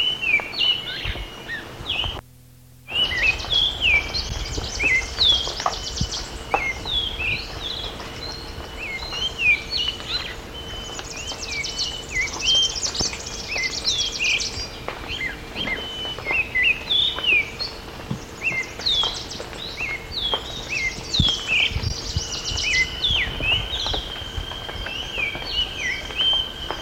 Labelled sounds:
Great Thrush (Turdus fuscater)